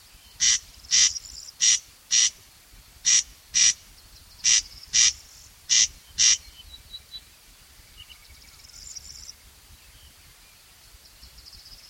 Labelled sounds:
Corn Crake (Crex crex)
- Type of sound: song